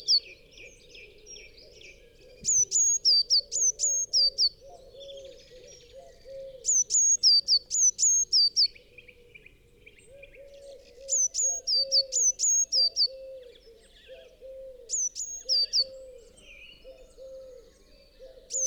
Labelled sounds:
Eurasian Blue Tit (Cyanistes caeruleus)
- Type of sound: song